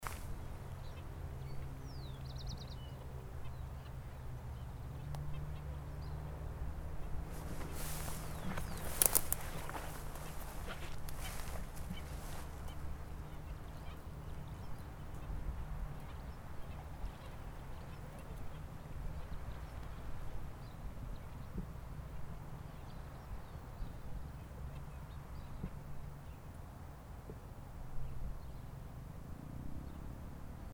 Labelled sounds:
Wilson's Phalarope (Phalaropus tricolor)
- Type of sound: alarm call
- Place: Laguna Don Tomas, Santa Rosa, Capital, La Pampa, Argentina
- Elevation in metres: 111
- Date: 2011-11-10 09:30